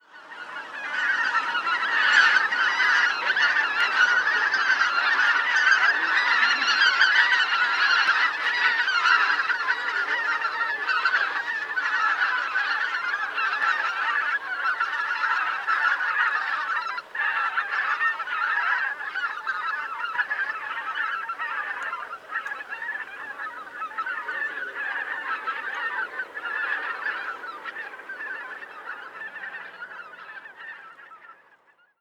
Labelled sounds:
Greater White-fronted Goose (Anser albifrons)
- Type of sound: flight call
- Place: Argine Agosta, Comacchio, Ferrara, Emilia-Romagna, Italy
- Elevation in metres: 0
- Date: 2013-02-16 14:00